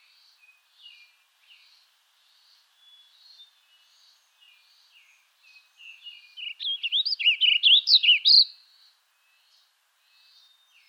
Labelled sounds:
Warbling Vireo (Vireo gilvus)
- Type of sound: song